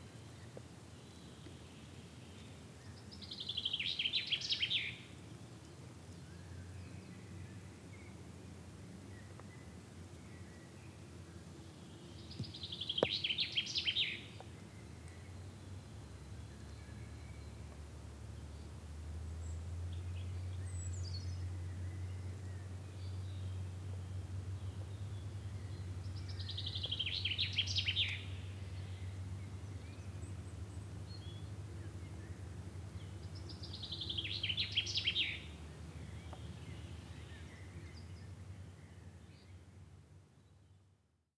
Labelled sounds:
Common Chaffinch (Fringilla coelebs)
- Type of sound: song